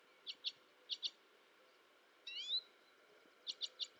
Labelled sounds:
Lesser Redpoll (Acanthis cabaret)
- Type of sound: call, flight call, perching call
- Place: La Giettaz, Savoie, Auvergne-Rhône-Alpes, France
- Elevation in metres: 1700
- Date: 2020-06-14 07:30